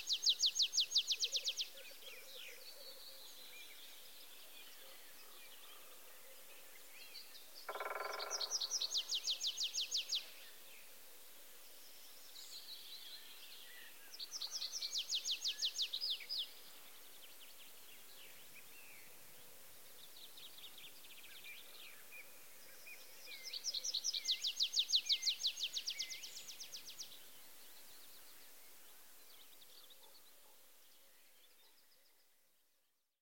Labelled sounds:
Tree Pipit (Anthus trivialis)
- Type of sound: song